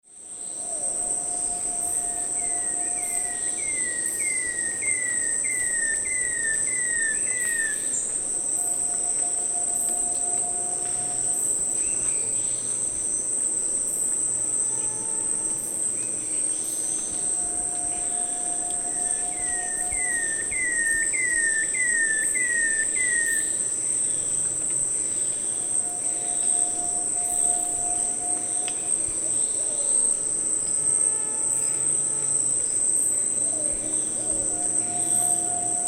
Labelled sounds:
Black-throated Antshrike (Frederickena viridis)
- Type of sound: song
- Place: Papaïchton, Abattis Kottica, French Guiana
- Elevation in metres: 50
- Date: 2011-09-11